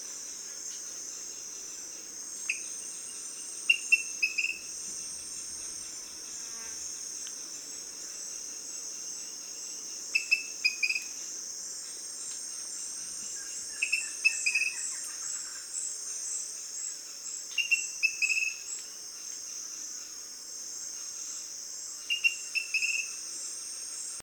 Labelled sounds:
Pelzeln's Tody-Tyrant (Hemitriccus inornatus)